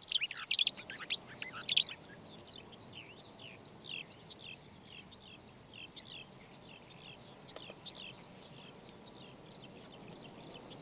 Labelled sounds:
Red-backed Shrike (Lanius collurio)